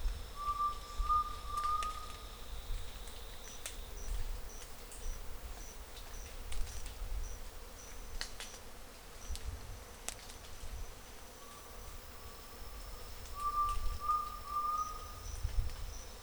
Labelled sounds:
Undulated Tinamou (Crypturellus undulatus)
- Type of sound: song